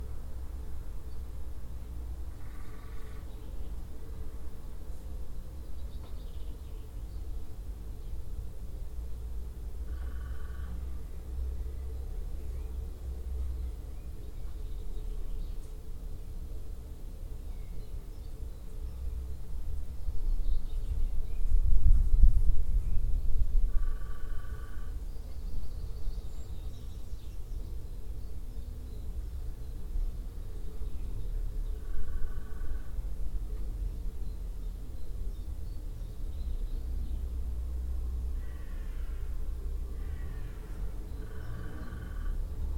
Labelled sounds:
Lesser Spotted Woodpecker (Dryobates minor)
- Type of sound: drumming
- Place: Landerneau, Finistère, Bretagne, France
- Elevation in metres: 70
- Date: 2020-03-22 07:00